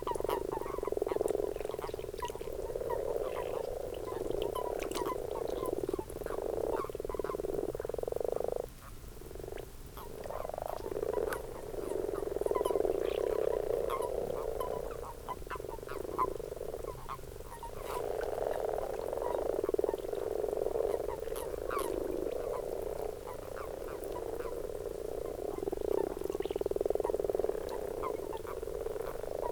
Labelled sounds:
Common Frog (Rana temporaria)
- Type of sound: advertisement call